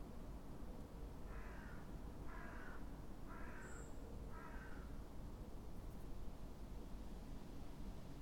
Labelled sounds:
Carrion Crow (Corvus corone)
- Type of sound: call
- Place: Great Britain (near London), Greater London, England, United Kingdom
- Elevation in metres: 70
- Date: 2020-07-25 06:00